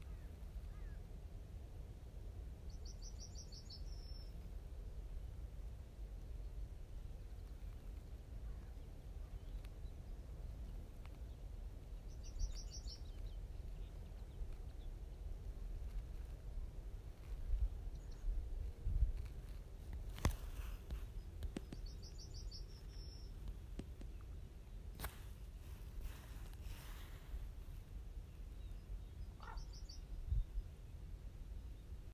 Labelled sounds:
Yellowhammer (Emberiza citrinella)